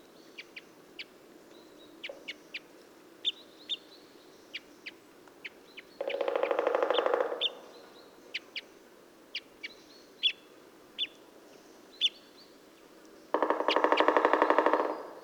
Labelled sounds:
Eurasian Three-toed Woodpecker (Picoides tridactylus)
- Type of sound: drumming